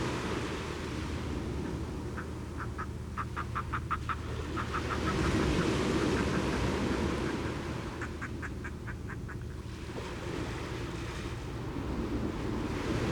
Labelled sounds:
Northern Fulmar (Fulmarus glacialis)
- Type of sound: call
- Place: Scarborough District (near Whitby), North Yorkshire, England, United Kingdom
- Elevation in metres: 20
- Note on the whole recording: Fulmar calls soundscape ... not filtered ... parabolic ... background noise ... pair of birds on cliff edge ... more waves than bird calls